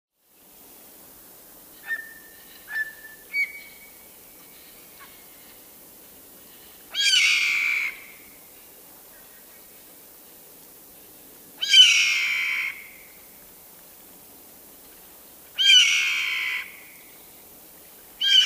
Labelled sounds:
Steller's Jay (Cyanocitta stelleri)
- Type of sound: call
- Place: Mount Laguna, Noble Canyon trail, San Diego County, California, United States
- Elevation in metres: 1700
- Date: 2017-02-08 09:11
- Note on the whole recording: Red-tailed Hawk imitation